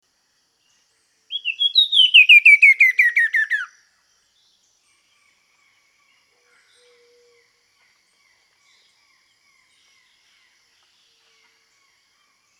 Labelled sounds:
Sumichrast's Wren (Hylorchilus sumichrasti)
- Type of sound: song
- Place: Santa María Jacatepec, Oaxaca, Mexico
- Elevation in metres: 50
- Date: 2015-03-16 08:00
- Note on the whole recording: song from the same bird as in XC265987, in response to playback